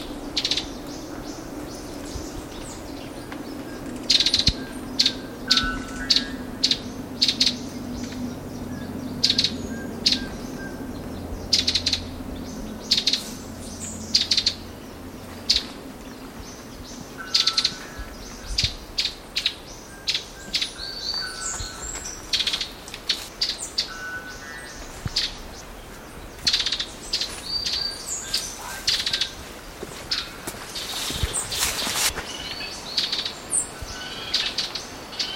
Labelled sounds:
Coraya Wren (Pheugopedius coraya)
- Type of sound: call
- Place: La Escalera, Bolívar, Venezuela
- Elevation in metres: 1400
- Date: 2015-02-07 00:00